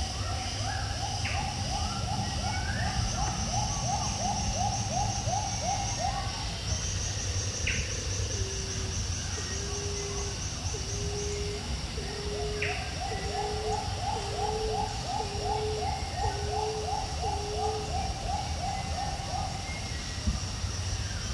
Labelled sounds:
Pacific Emerald Dove (Chalcophaps longirostris)
- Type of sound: song